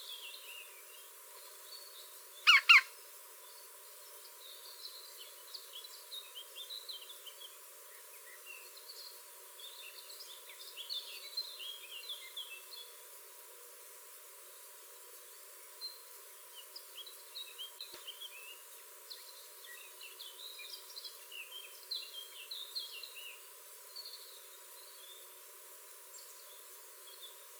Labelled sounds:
European Green Woodpecker (Picus viridis)
- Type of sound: alarm call